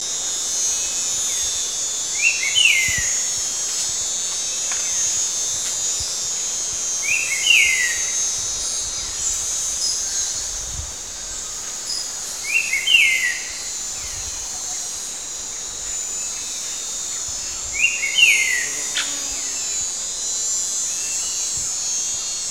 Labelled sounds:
Slate-colored Grosbeak (Saltator grossus)
- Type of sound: song
- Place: Rio Grande area, Bolivar, Venezuela
- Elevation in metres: 100
- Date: 1994-04-17
- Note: ID certainty 90%. (Archiv. tape 7 side B track 36 seq. A)